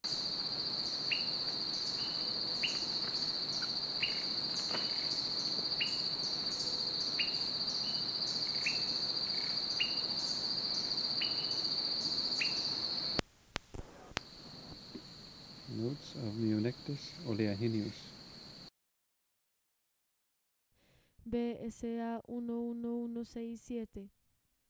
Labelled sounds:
Swainson's Thrush (Catharus ustulatus)
- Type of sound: call
- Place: Meta, Cabuyaro, Colombia
- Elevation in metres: 488
- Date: 1994-10-22